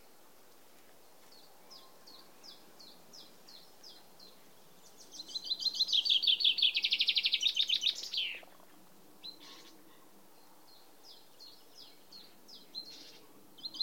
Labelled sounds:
Common Chaffinch (Fringilla coelebs)
- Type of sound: song